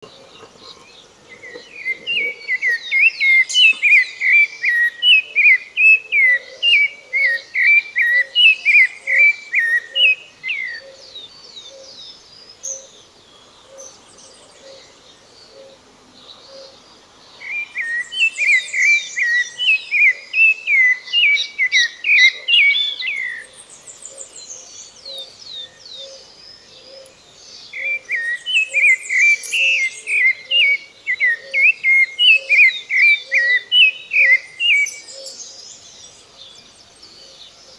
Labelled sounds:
Rufous-bellied Thrush (Turdus rufiventris)
- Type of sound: song
- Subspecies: rufiventris
- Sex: male
- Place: Pelotas, Pelotas, Rio Grande do Sul, Brazil
- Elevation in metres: 0
- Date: 2015-11-12 06:30